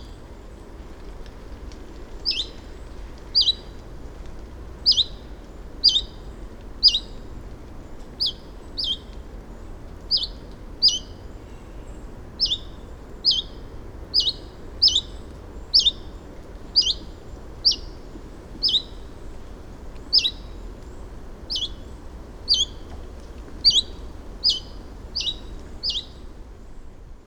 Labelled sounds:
Common Chiffchaff (Phylloscopus collybita)
- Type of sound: call